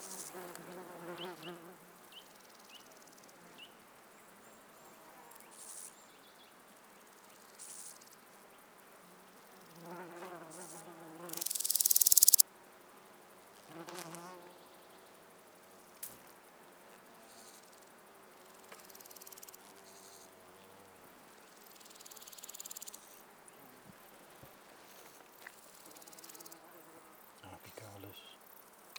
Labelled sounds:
Chorthippus apicalis
- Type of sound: calling song